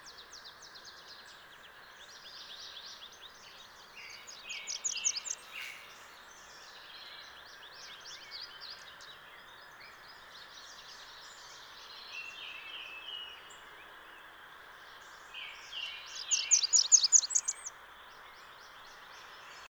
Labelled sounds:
Blackburnian Warbler (Setophaga fusca)